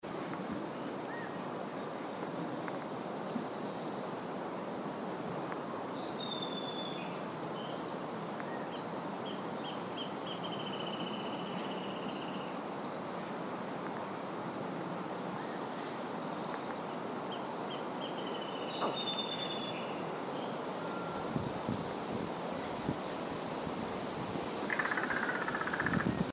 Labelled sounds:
American Crow (Corvus brachyrhynchos)
- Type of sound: call, song
- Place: Pinnacles National Park, San Benito County, California, United States
- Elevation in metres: 480
- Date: 2019-05-21 09:00
- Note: a sparrow is also calling, first three notes sound like California Towhee but trill is elongated